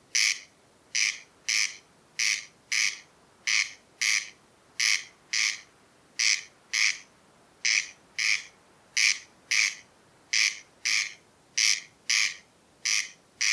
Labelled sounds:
Corn Crake (Crex crex)
- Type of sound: song